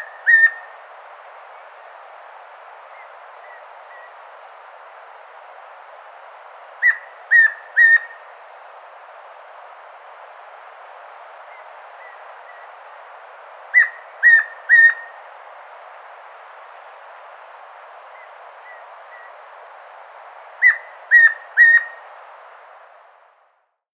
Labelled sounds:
Tawny Antpitta (Grallaria quitensis)
- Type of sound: song